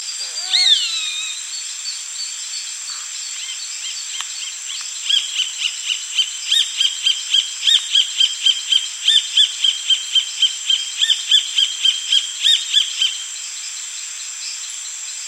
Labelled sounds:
Roadside Hawk (Rupornis magnirostris)
- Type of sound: call
- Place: Roura, Montagne des Chevaux, French Guiana
- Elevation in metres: 110
- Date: 2017-12-30 17:00